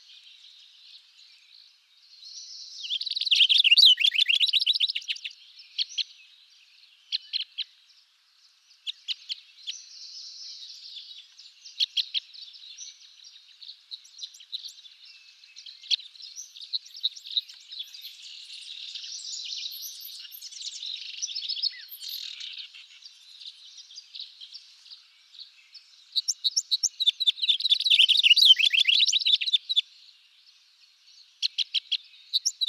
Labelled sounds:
Cassia Crossbill (Loxia sinesciuris)